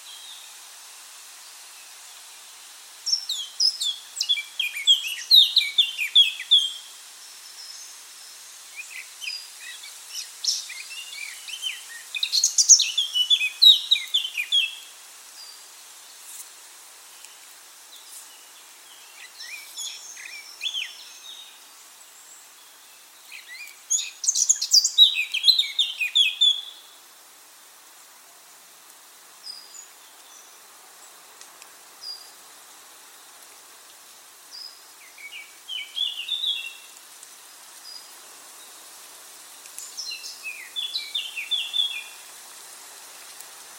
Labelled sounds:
Eurasian Blackcap (Sylvia atricapilla)
- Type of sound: song